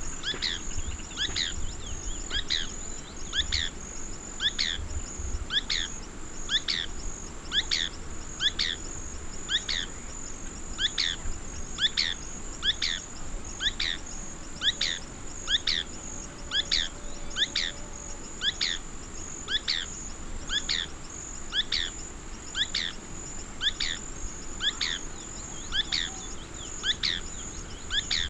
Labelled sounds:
Pale-breasted Spinetail (Synallaxis albescens)
- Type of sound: song